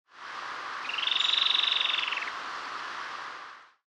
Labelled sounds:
Olivaceous Woodcreeper (Sittasomus griseicapillus)
- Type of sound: song
- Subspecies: sylvioides
- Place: Metropolitan Park, Panama city, Panama
- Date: 2015-03-08 07:00